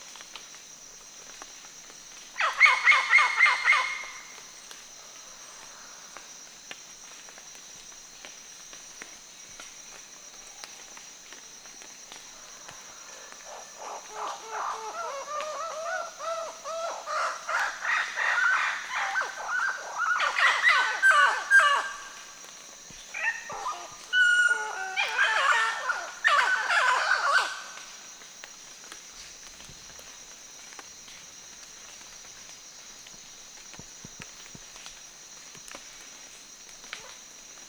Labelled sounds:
Red-browed Amazon (Amazona rhodocorytha)
- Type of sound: canto